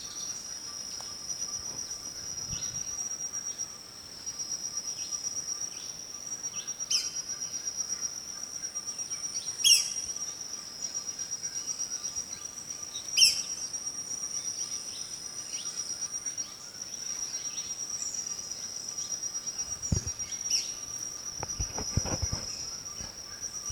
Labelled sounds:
Bristle-nosed Barbet (Gymnobucco peli)
- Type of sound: call